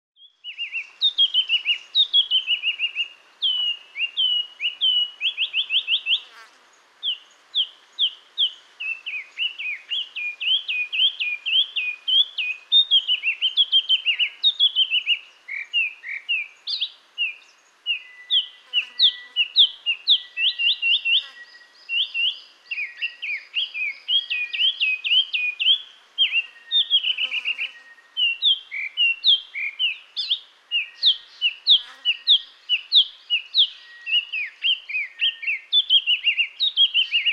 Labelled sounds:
Bearded Scrub Robin (Cercotrichas quadrivirgata)